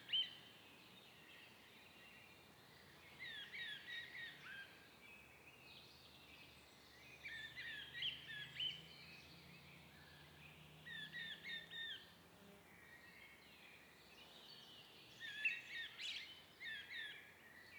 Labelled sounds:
Common Blackbird (Turdus merula)